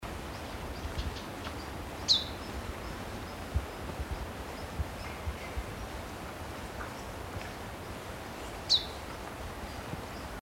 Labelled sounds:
Red-collared Myzomela (Myzomela rosenbergii)
- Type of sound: song
- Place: Baily bridge, below Tari Gap, Southern Highlands, Papua New Guinea
- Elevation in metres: 2460
- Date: 2006-12-25 16:55
- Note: Seen well. Tape ref. B 422-426